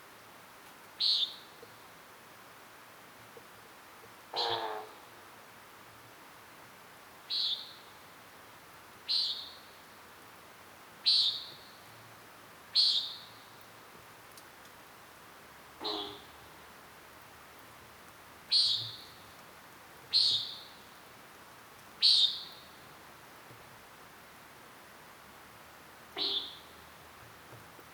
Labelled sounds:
Common Nighthawk (Chordeiles minor)
- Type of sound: call
- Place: Near Sayres Lake, Canada
- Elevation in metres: 140
- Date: 2019-08-04 20:00
- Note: Processed with a high pass filter (6dB, 1000Hz) and noise reduction (level 5)